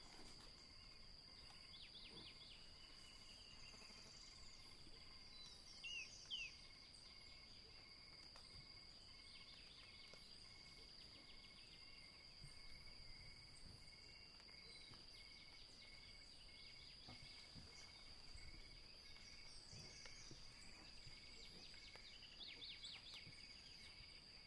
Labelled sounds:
Tatama Tapaculo (Scytalopus alvarezlopezi)
- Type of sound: song
- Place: Atuncela, Valle del Cauca, Colombia
- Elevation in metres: 1400
- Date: 2014-06-06 08:00